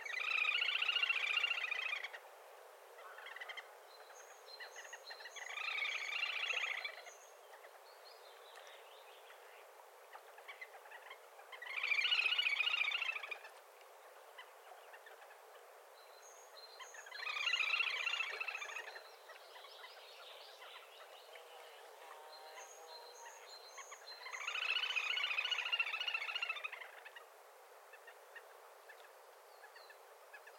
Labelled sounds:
Little Grebe (Tachybaptus ruficollis)
- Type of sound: song